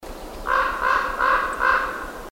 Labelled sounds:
Northern Raven (Corvus corax)
- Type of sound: call
- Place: Mount Ord, Maricopa County, Arizona, United States
- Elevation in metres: 1700
- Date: 2014-05-23 11:36